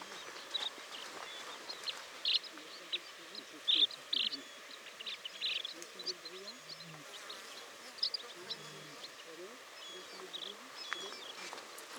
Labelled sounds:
Curlew Sandpiper (Calidris ferruginea)
- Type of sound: flight call
- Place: Zereg, Khovd, Mongolia
- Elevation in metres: 1100
- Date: 2022-09-04 08:30